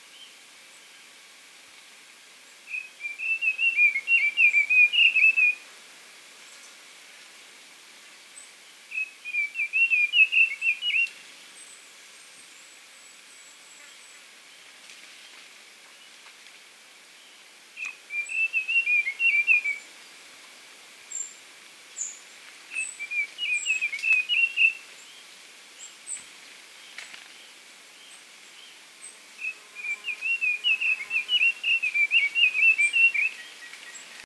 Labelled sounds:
Blue-fronted Blue Flycatcher (Cyornis hoevelli)
- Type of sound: song